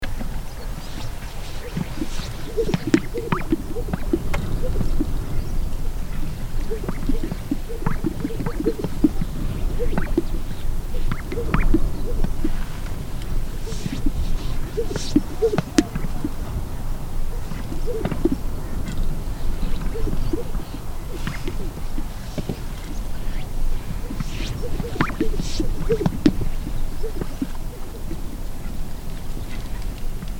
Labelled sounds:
Sage Grouse (Centrocercus urophasianus)
- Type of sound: song
- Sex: male
- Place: Grouse lek, Jackson County, Colorado, United States
- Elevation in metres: 2600
- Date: 2015-04-25 05:32